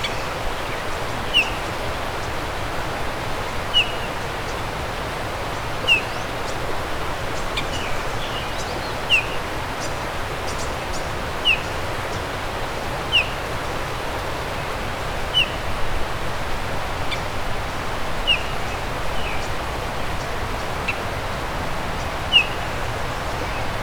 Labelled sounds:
Bullock's Oriole (Icterus bullockii)